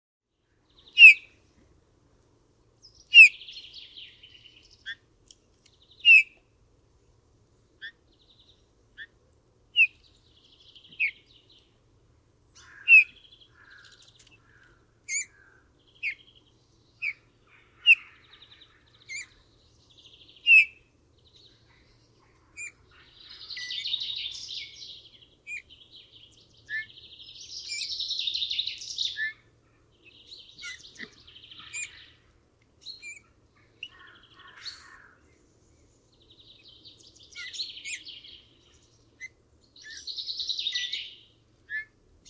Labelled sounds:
Eurasian Bullfinch (Pyrrhula pyrrhula)
- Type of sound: call, song
- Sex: female
- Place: Helsingborg, Skåne County, Sweden
- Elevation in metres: 20
- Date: 2013-03-12 10:30
- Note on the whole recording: Female Bullfinch calling, then song-type sounds. After end of recording joined by male